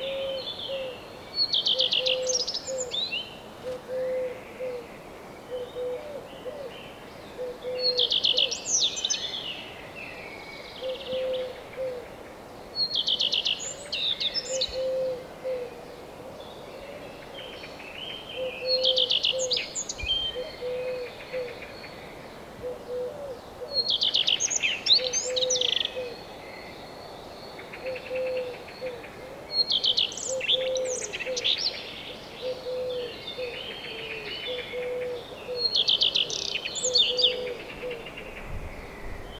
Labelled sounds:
Common Redstart (Phoenicurus phoenicurus)
- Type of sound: song